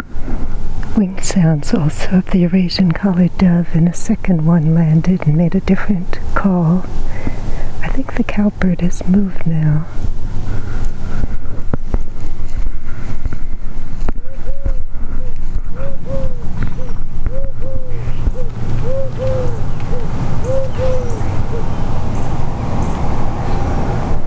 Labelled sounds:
Eurasian Collared Dove (Streptopelia decaocto)